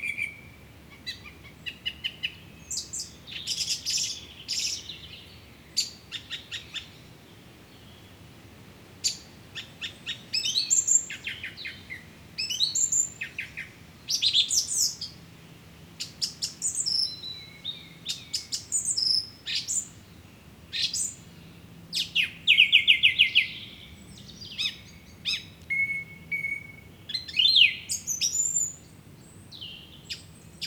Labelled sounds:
Song Thrush (Turdus philomelos)